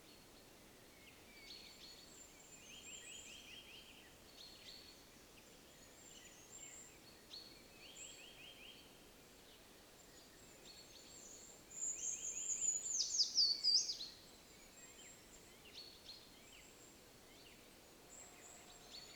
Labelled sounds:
Eurasian Treecreeper (Certhia familiaris)
- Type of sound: song